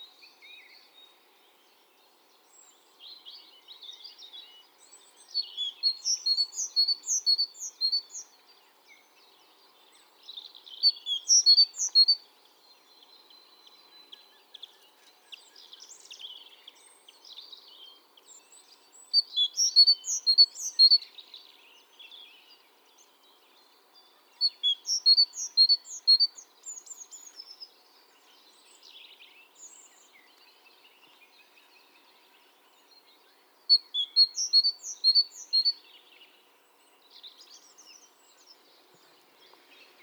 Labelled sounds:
Great Tit (Parus major)
- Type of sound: song